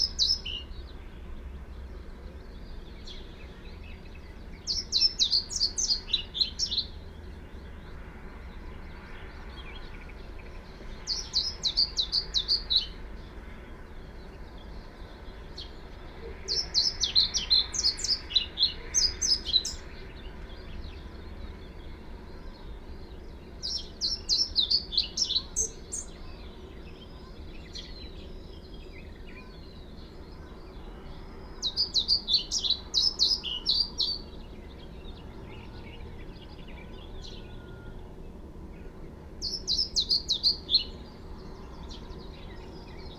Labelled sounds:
European Pied Flycatcher (Ficedula hypoleuca)
- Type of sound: song